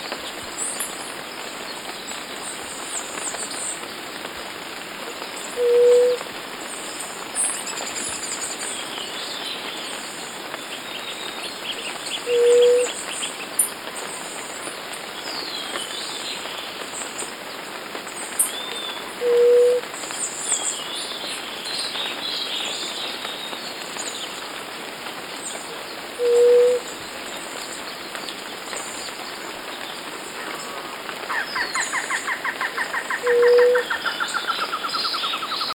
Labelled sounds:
Pallid Dove (Leptotila pallida)
- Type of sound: song